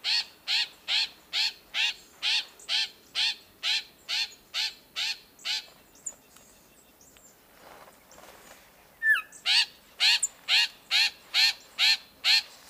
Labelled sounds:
Audubon's Oriole (Icterus graduacauda)
- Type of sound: call